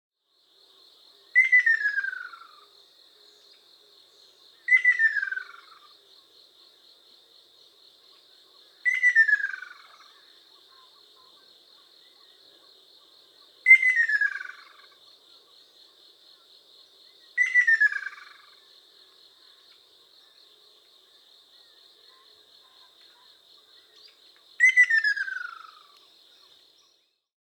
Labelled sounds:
Ruddy Kingfisher (Halcyon coromanda)
- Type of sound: song
- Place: Banna Park, Ishigaki-jima, Japan
- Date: 2015-05-26 6:00